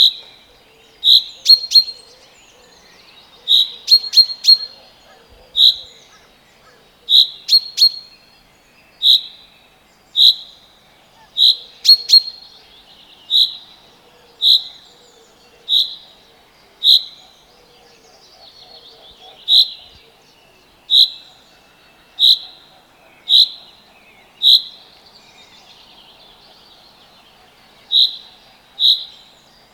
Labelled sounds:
Common Chaffinch (Fringilla coelebs)
- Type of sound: call